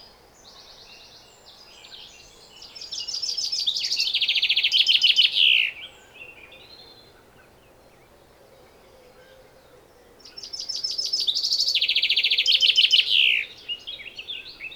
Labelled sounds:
Common Chaffinch (Fringilla coelebs)
- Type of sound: song